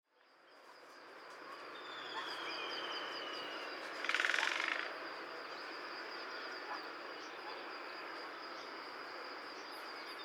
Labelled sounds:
Sind Woodpecker (Dendrocopos assimilis)
- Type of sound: drumming
- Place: Minab, Hormozgan Province, Iran
- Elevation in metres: 40
- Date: 2017-04-10 18:02